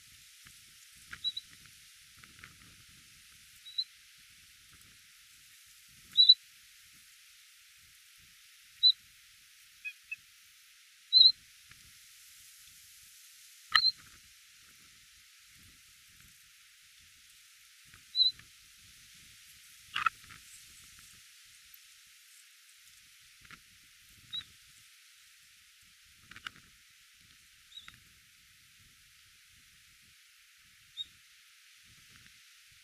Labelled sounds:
Eurasian Coot (Fulica atra)
- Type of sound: call
- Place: Cotswold District (near Somerford Keynes), Gloucestershire, England, United Kingdom
- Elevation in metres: 90
- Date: 2014-08-17 16:30